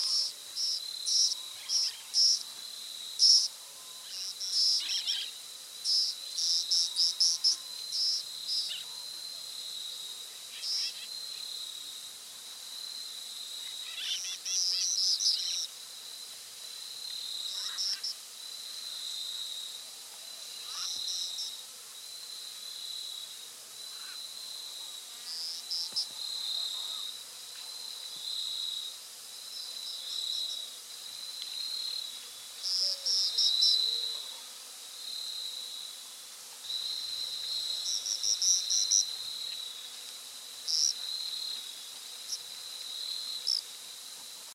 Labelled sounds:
Neotropical Palm Swift (Tachornis squamata)